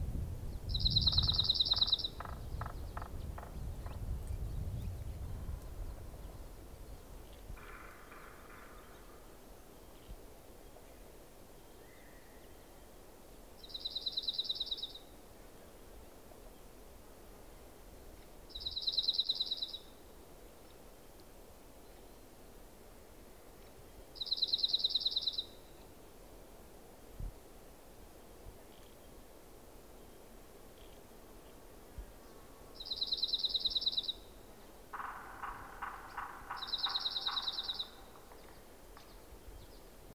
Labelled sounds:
Dark-eyed Junco (Junco hyemalis)
- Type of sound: song